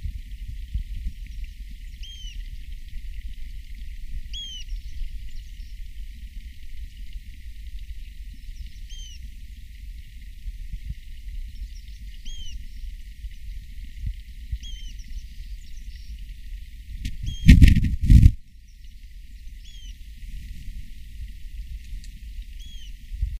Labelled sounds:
White-chinned Thistletail (Asthenes fuliginosa)